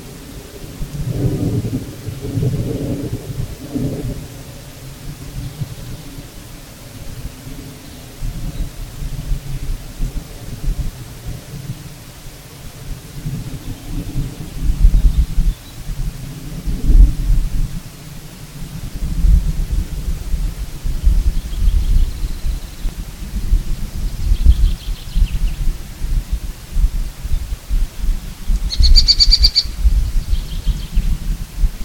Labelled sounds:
Lesser Spotted Woodpecker (Dryobates minor)
- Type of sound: song